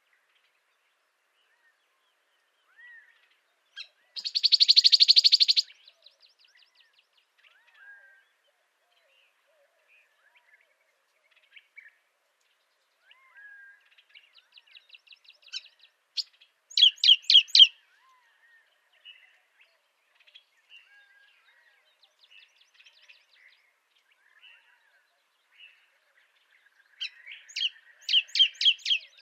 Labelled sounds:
Canyon Towhee (Melozone fusca)